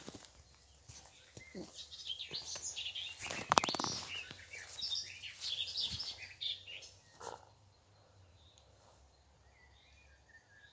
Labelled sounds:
Garden Warbler (Sylvia borin)
- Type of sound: song